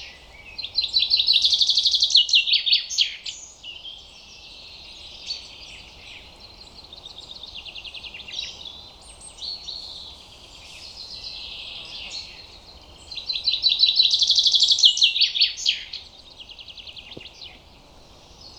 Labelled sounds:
Common Chaffinch (Fringilla coelebs)
- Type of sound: song